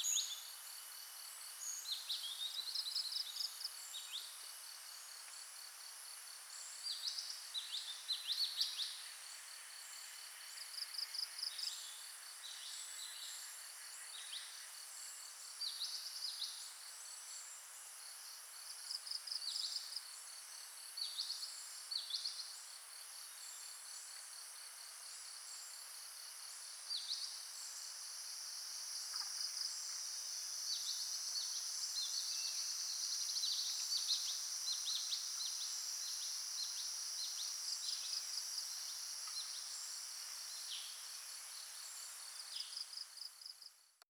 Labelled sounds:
Violet Cuckoo (Chrysococcyx xanthorhynchus)